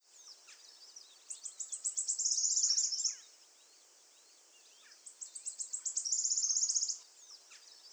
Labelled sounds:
Wood Warbler (Phylloscopus sibilatrix)
- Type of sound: song
- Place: Underhill Farm, Peak National Park, Staffordshire, England, United Kingdom
- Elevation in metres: 340
- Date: 2018-04-20 09:00
- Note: Fairly distant in oak/ash copse